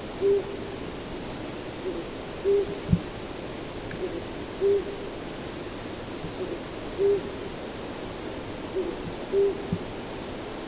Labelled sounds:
Flammulated Owl (Psiloscops flammeolus)
- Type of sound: call